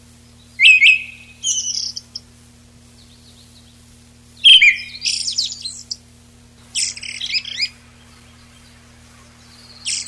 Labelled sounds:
Eyebrowed Thrush (Turdus obscurus)
- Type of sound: song